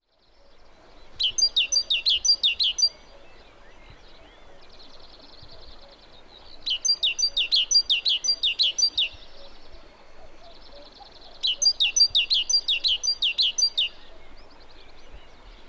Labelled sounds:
Great Tit (Parus major)
- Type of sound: song
- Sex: male
- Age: adult
- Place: União das freguesias de Sendim e Atenor (near Bemposta), Mogadouro, Bragança, Portugal
- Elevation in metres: 700
- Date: 2024-04-11 6:35